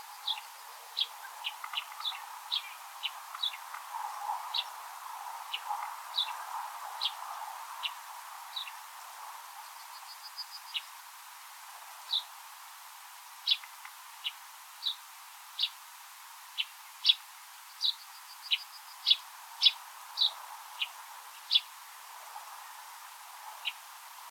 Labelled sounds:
Eurasian Tree Sparrow (Passer montanus)